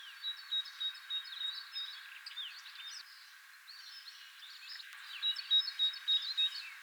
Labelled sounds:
Great Tit (Parus major)
- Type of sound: song
- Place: Selengisk, 4.5km west at River bend along road M55, towards Ulan-Ude, Russian Federation
- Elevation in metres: 470
- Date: 2018-06-03 06:20
- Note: Volume increase and high pass using Audacity. Also, cut away species